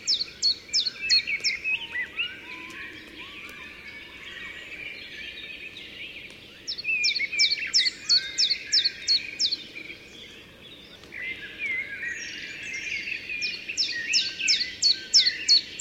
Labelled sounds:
Common Chiffchaff (Phylloscopus collybita)
- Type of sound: drumming